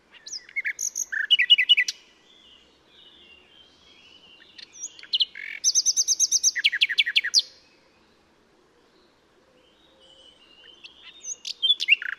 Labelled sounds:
Common Nightingale (Luscinia megarhynchos)
- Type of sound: song